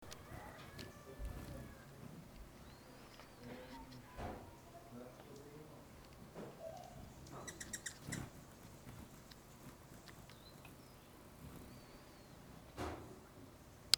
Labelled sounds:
Garnet-throated Hummingbird (Lamprolaima rhami)
- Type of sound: flight call
- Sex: male
- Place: Chelemha Private Reserve, Alta Verapaz, Guatemala
- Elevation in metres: 2100
- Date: 2015-03-19 16:00
- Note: Calls emitted while buzzing around a hummingbird feeding station